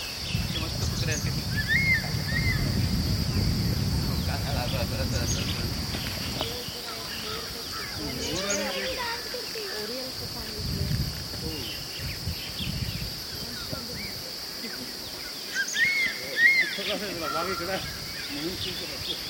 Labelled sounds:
Crested Serpent Eagle (Spilornis cheela)
- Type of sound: song
- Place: Pench NP, Madhya Pradesh, India
- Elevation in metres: 460
- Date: 2011-05-26 09:23